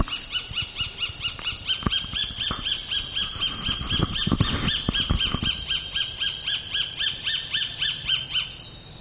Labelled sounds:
Roadside Hawk (Rupornis magnirostris)
- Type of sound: song
- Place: Parque Nacional Yacambú, Lara, Venezuela
- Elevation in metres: 1800
- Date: 2012-09-05 17:30